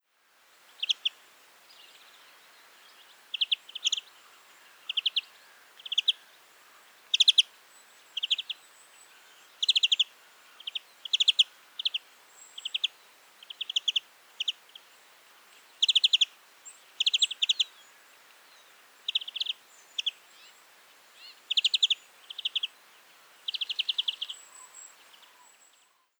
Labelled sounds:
European Greenfinch (Chloris chloris)
- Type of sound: call
- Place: Sääre, Saaremaa Parish, Saare maakond, Estonia
- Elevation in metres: 0
- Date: 2021-10-14 07:30